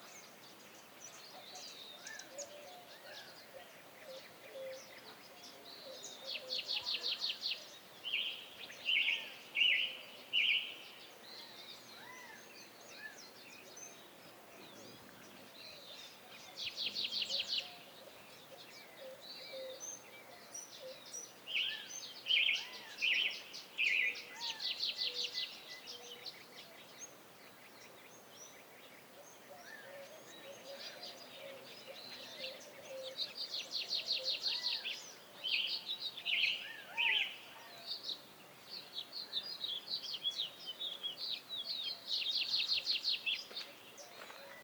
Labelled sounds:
Flame-colored Tanager (Piranga bidentata)
- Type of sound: song